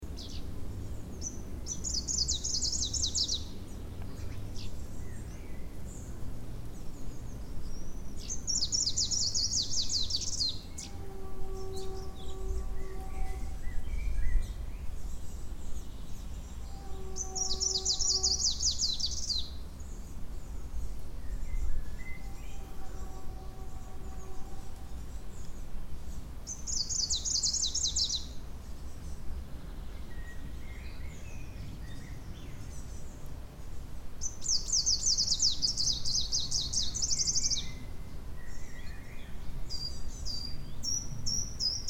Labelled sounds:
Greenish Warbler (Phylloscopus trochiloides)
- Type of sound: song
- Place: Poznań, Poznań, wielkopolskie, Poland
- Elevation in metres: 90
- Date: 2015-06-07 08:00